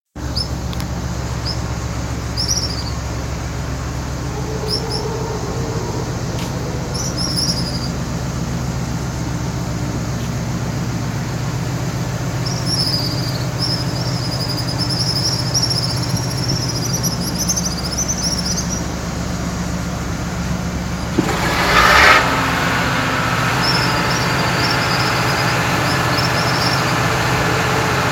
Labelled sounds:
Tropical Kingbird (Tyrannus melancholicus)
- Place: Panama Canal - Agua Clara Locks, Middle Cambers, Panama
- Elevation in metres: 40
- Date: 2023-09-04 10:30